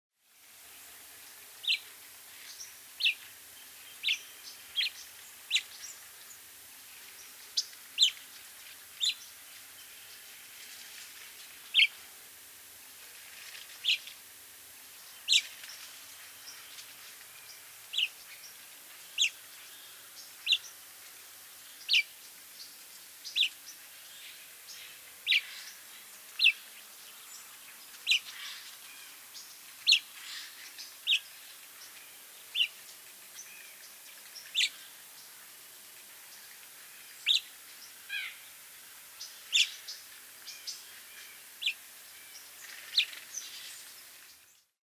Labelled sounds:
House Finch (Haemorhous mexicanus)
- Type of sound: call
- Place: Hollenbeck Canyon Trail, Jamul, San Diego County, California, United States
- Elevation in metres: 240
- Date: 2012-11-20 07:12